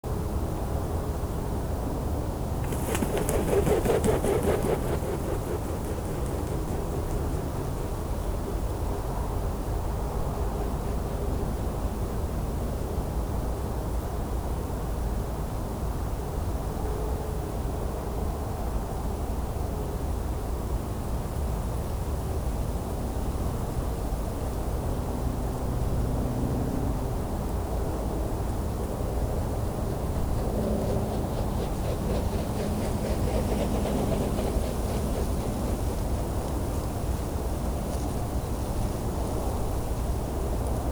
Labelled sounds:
Northern Raven (Corvus corax)
- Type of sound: wingbeats
- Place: Ryksha, Russian Federation
- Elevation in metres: 120
- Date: 2014-10-12 10:30